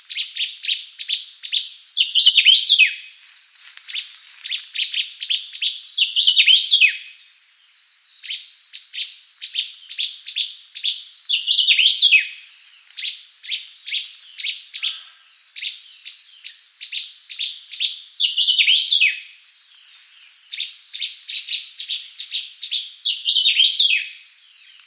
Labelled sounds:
Russet-capped Tesia (Tesia everetti)
- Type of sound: song
- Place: Kisol, Flores, Indonesia
- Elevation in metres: 160
- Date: 2015-07-17 08:00